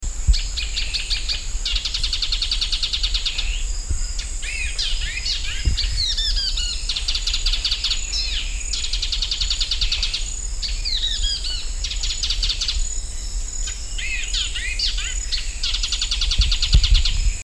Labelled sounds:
Tawny-faced Gnatwren (Microbates cinereiventris)
- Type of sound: song
- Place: Shiripuno Amazon Lodge, Huaorani reserve, border of Orellana and Pastaza, Ecuador
- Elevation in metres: 350
- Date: 2005-05-19 11:00